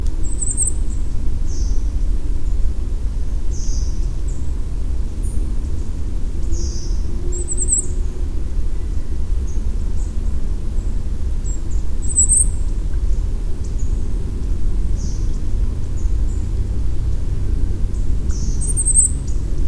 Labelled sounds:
Golden-crowned Kinglet (Regulus satrapa)
- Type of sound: call
- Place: Mex DF entrance Desierto de los Leones, Mexico
- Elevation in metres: 2900
- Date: 2013-09-28 09:30